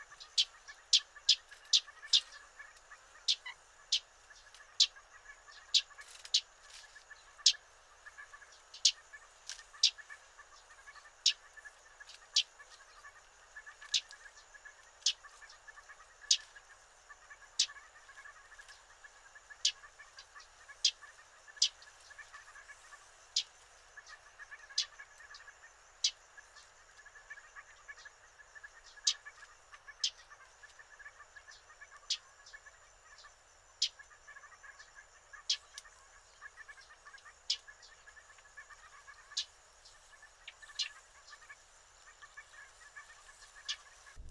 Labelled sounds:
Common Yellowthroat (Geothlypis trichas)
- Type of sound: call
- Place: Minatitlán, Veracruz, Mexico
- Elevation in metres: 10
- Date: 2021-01-19 10:30